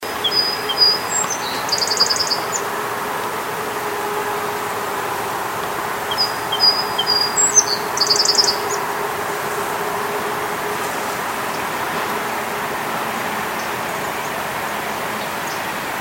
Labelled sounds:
Song Sparrow (Melospiza melodia)
- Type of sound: song
- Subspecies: melodia
- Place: Yard, Croton, New York, United States
- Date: 2013-11-02 8:15